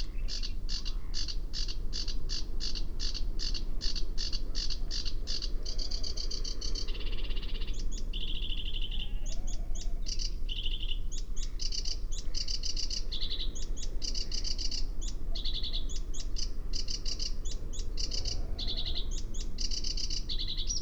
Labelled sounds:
Sedge Warbler (Acrocephalus schoenobaenus)
- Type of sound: song